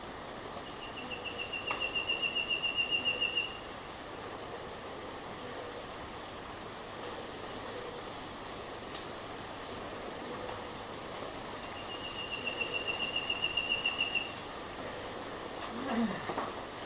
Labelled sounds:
Pied Monarch (Arses kaupi)
- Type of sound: song
- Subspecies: kaupi
- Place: Cassowary House, Kuranda, Queensland, Australia
- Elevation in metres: 360
- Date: 2016-10-01 14:00